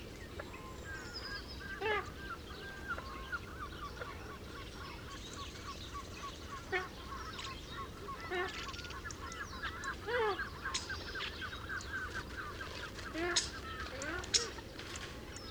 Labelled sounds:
Western Swamphen (Porphyrio porphyrio)
- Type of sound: call